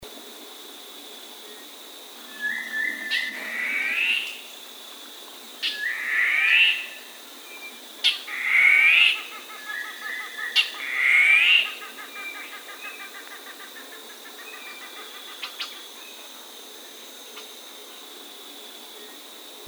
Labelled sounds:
Albertine Sooty Boubou (Laniarius holomelas)
- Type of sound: call
- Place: Echuya Central Forest Reserve, Kabale, Western Region, Uganda
- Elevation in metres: 2400
- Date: 2015-02-25 07:22